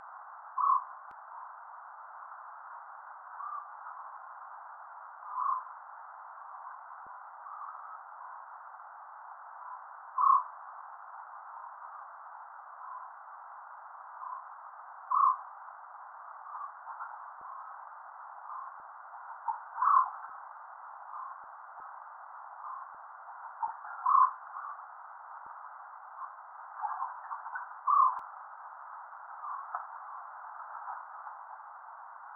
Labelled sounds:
African Scops Owl (Otus senegalensis)
- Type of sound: song
- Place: Babati, Manyara Region, Tanzania
- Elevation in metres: 1200
- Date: 2018-06-14 05:30